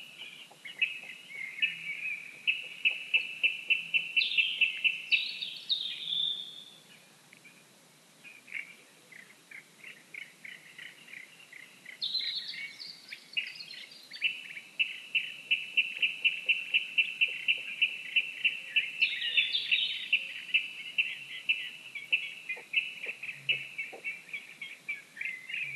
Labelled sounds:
Water Rail (Rallus aquaticus)
- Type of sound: song